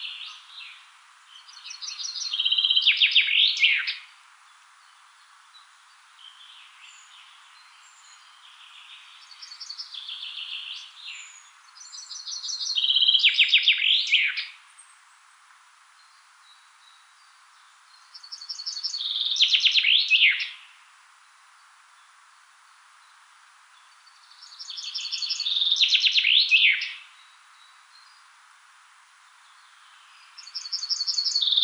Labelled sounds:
Common Chaffinch (Fringilla coelebs)
- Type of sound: song